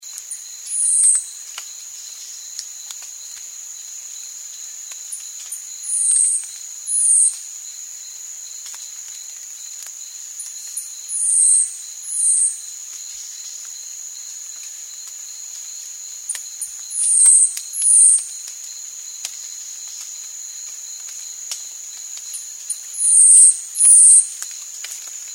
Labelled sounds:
Pectoral Sparrow (Arremon taciturnus)
- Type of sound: song
- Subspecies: taciturnus
- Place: Rio Grande, Sierra de Imataca, Bolívar, Venezuela
- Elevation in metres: 280
- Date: 2002-05-09 08:15